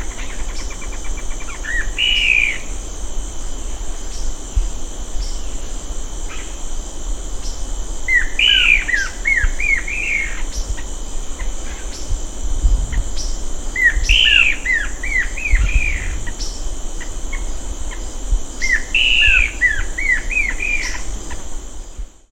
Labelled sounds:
Riparian Antbird (Cercomacroides fuscicauda)